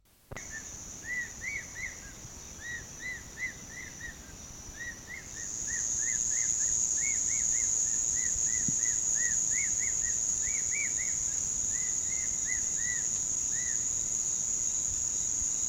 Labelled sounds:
Ornate Hawk-Eagle (Spizaetus ornatus)
- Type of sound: song
- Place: Risaralda, Alto de Pisones, Colombia
- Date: 1994-11-25